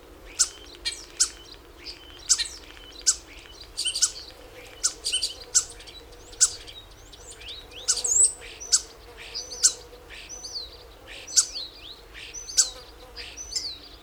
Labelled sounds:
Common Starling (Sturnus vulgaris)
- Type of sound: song